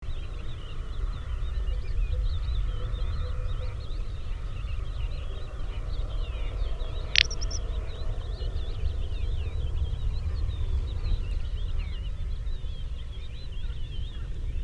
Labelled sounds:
Little Bustard (Tetrax tetrax)
- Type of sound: song
- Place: Tierra de Trujillo (near Trujillo), Cáceres, Extremadura, Spain
- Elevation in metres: 400
- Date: 2012-03-31 07:30